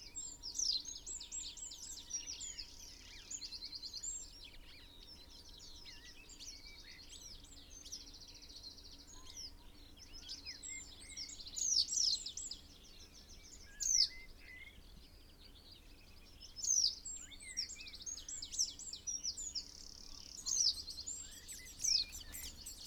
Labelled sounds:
Western Yellow Wagtail (Motacilla flava)